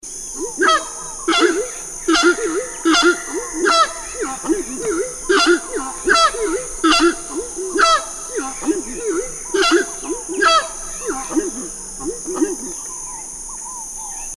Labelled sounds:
Horned Screamer (Anhima cornuta)
- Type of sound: canto
- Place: Área 3 - Consultoria Terracal, Guadalupe-PI, Piauí, Brazil
- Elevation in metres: 180
- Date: 2015-03-16 08:00
- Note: remarks:Laterallus confirma?; habitat:Cerrado/Caatinga; recorder:Sony PCM-M10; microphone:Sennheiser ME-066; volume setting:5.; weather:Ensolarado